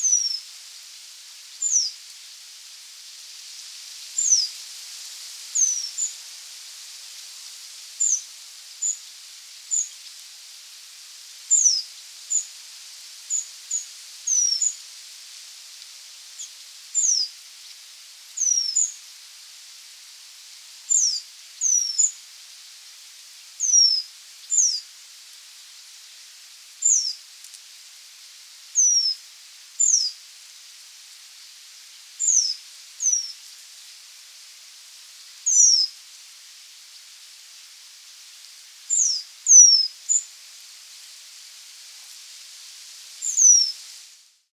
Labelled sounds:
White-crowned Penduline Tit (Remiz coronatus)
- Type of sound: call